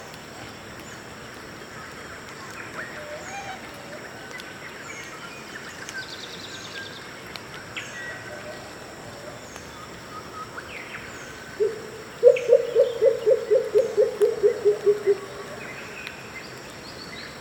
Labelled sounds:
Pheasant Coucal (Centropus phasianinus)
- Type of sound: song